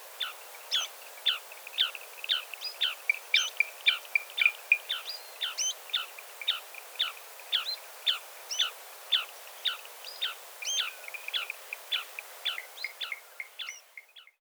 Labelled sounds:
Neblina Tapaculo (Scytalopus altirostris)
- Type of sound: song